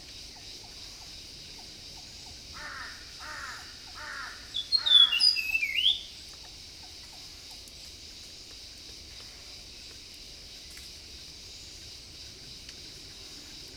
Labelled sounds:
Mountain Fulvetta (Alcippe peracensis)
- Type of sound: song